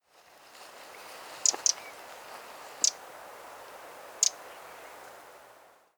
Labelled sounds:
Eurasian Wren (Troglodytes troglodytes)
- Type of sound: call
- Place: Bages, Aude, Languedoc-Roussillon, France
- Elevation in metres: 10
- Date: 2015-11-08 17:00